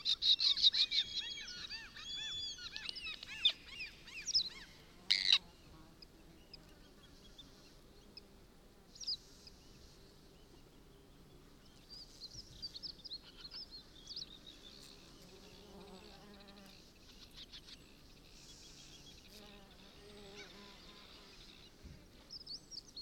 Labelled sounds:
Arctic Tern (Sterna paradisaea)